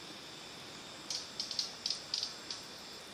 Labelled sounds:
Green Kingfisher (Chloroceryle americana)
- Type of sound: song
- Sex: male
- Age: adult
- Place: Fazenda São Miguel, Itajá, Goiás, Brazil
- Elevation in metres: 550
- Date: 2023-10-21 18:08
- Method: in the hand